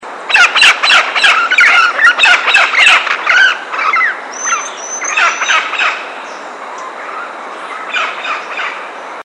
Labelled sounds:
Tucuman Amazon (Amazona tucumana)
- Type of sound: flight call
- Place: Tariquia, Los Pinos, Tarija, Bolivia
- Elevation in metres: 1700
- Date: 2005-01-18 6:47